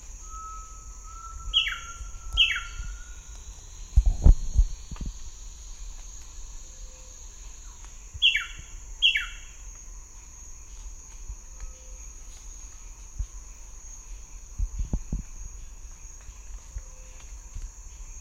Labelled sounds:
Buff-breasted Wren (Cantorchilus leucotis)
- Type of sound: song